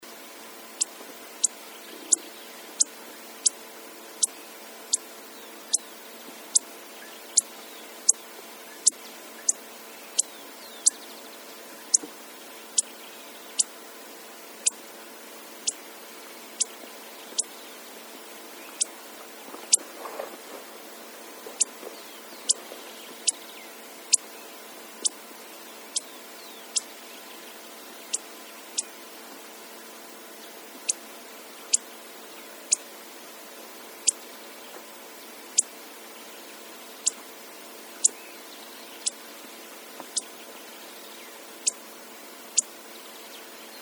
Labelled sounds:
Yellow-striped Brushfinch (Atlapetes citrinellus)
- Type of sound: call
- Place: Catamarca: between Las Juntas and La Silleta, Argentina
- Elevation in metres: 2000
- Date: 2022-11-24 06:23